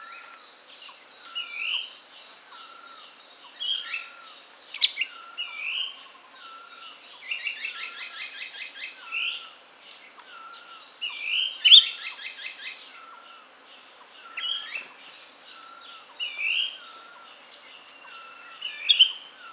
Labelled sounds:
Striated Bulbul (Alcurus striatus)